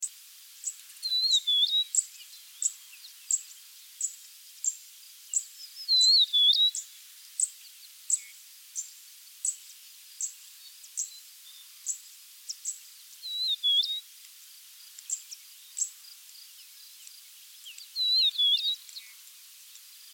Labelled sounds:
Rufous-naped Lark (Mirafra africana)
- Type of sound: song
- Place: Zaagkuildrift road to Kgomo-Kgomo, Gauteng, South Africa
- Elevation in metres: 1000
- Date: 2019-01-08 06:06